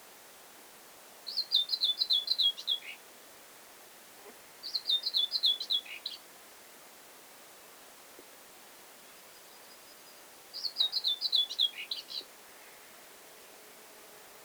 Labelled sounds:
Common Whitethroat (Curruca communis)
- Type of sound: song